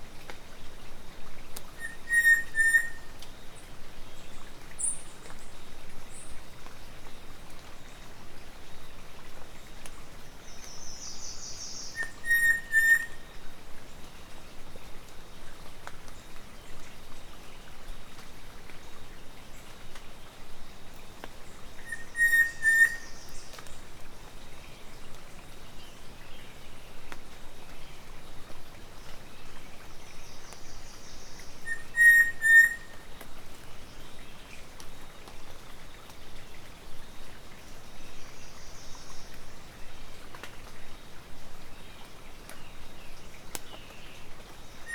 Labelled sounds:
Yellow-breasted Antpitta (Grallaria flavotincta)
- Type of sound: song